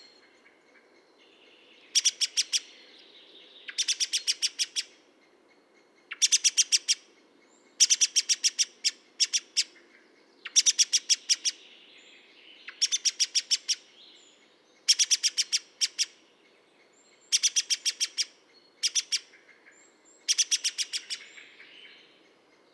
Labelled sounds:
Song Thrush (Turdus philomelos)
- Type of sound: alarm call